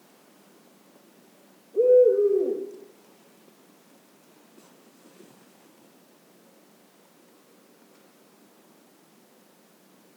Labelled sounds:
Eurasian Eagle-Owl (Bubo bubo)
- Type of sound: song
- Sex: female
- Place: Torrita di Siena, Provincia di Siena, Toscana, Italy
- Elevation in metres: 340
- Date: 2017-03-13 01:00